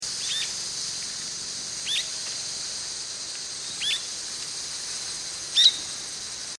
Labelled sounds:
Striated Swallow (Cecropis striolata)
- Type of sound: call
- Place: Krabi, Thailand
- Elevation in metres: 0
- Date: 2002-04-09
- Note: Flying along limestone cliff at edge of mangroves